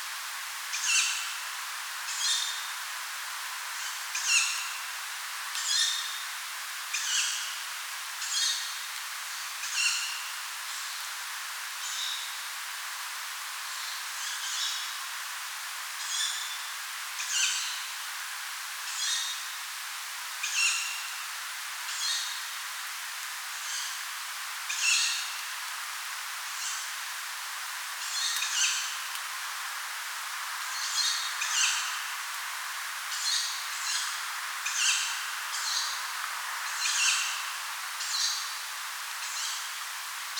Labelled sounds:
Tawny Owl (Strix aluco)
- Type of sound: begging call